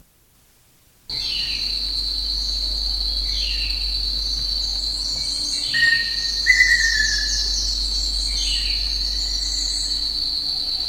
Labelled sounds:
Black-faced Antthrush (Formicarius analis)
- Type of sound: song